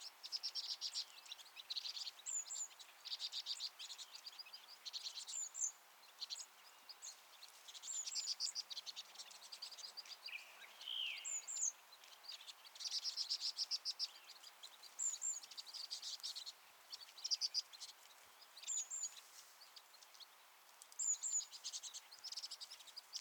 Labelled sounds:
Vinous-throated Parrotbill (Sinosuthora webbiana)
- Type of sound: call